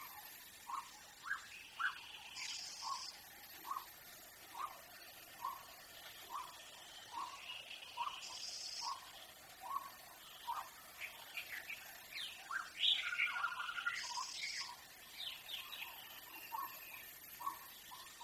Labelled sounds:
Chestnut-rumped Babbler (Stachyris maculata)